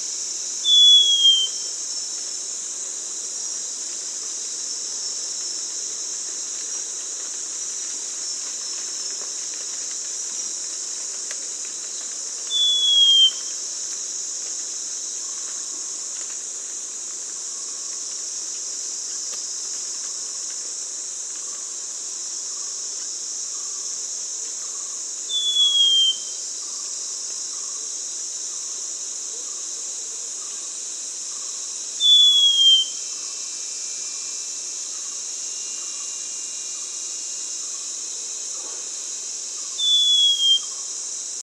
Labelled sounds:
Eyebrowed Wren-Babbler (Napothera epilepidota)
- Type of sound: song